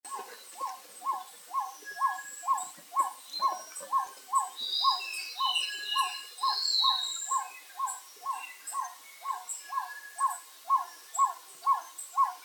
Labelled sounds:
Black-tailed Trogon (Trogon melanurus)
- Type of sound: song
- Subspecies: eumorphus
- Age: adult
- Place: Chalalán Lodge, Parque Nacional Madidi, La Paz, Bolivia
- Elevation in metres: 360
- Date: 2023-10-30 06:03
- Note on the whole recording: interval shortened at 1:05